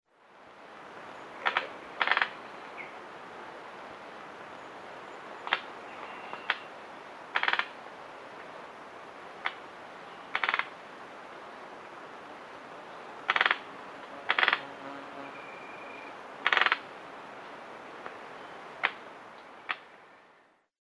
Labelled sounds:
Black-billed Mountain Toucan (Andigena nigrirostris)
- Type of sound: call
- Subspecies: spilorhynchus
- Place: Napo: upper Cordillera de los Huacamayos, Ecuador
- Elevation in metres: 2250